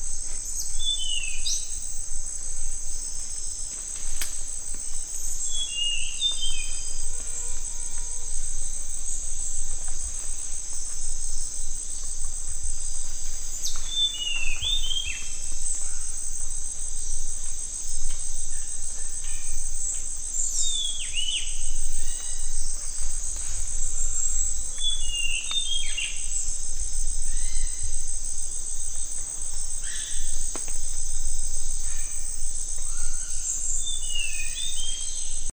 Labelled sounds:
Sulawesi Blue Flycatcher (Cyornis omissus)
- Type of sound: call